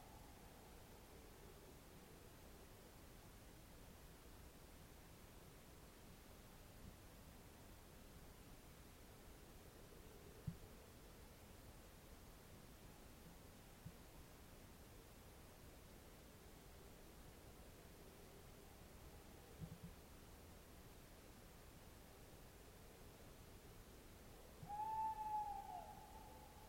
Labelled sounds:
Tawny Owl (Strix aluco)
- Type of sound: song